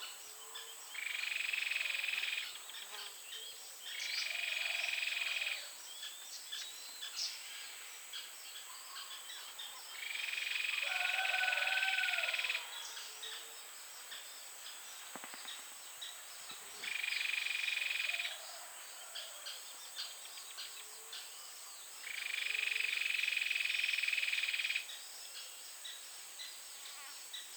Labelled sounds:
Guianan Streaked Antwren (Myrmotherula surinamensis)
- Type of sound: song